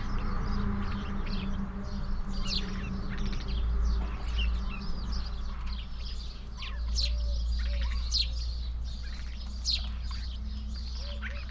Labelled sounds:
Common Starling (Sturnus vulgaris)